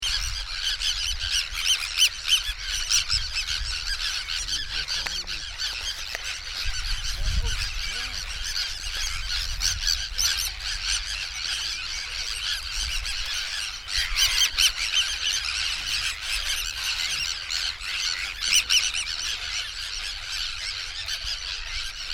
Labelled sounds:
Sandwich Tern (Thalasseus sandvicensis)
- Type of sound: alarm call, call, flight call
- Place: Goedereede, Zuid-Holland, Netherlands
- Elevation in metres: 15
- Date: 2014-06-06 15:00
- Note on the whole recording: birds at the colony